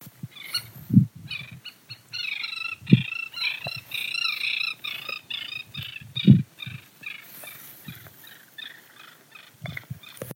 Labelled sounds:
Antarctic Tern (Sterna vittata)
- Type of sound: call
- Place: Cochon, France
- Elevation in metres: 3
- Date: 2020-01-24 13:00